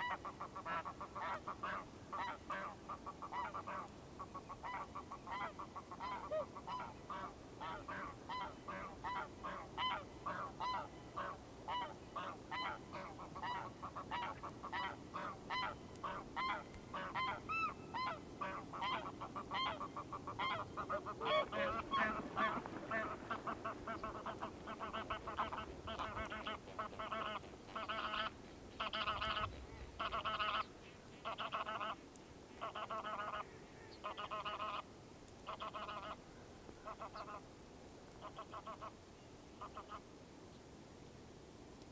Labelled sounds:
Greylag Goose (Anser anser)